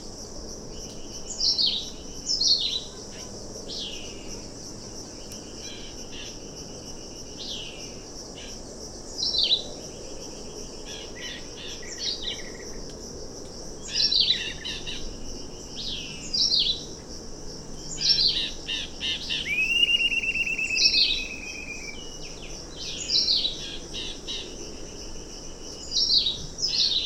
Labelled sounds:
Rose-throated Tanager (Piranga roseogularis)
- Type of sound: song